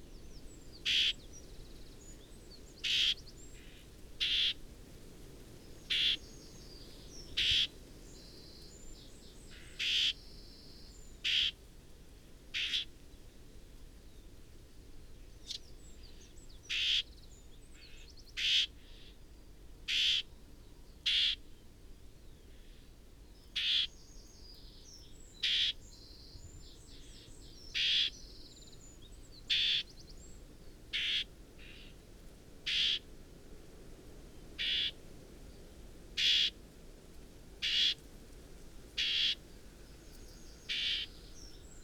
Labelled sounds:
Common Whitethroat (Curruca communis)
- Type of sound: call